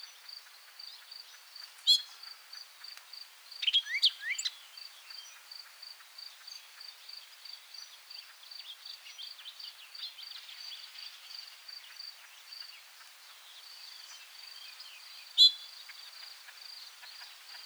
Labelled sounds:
Hooded Oriole (Icterus cucullatus)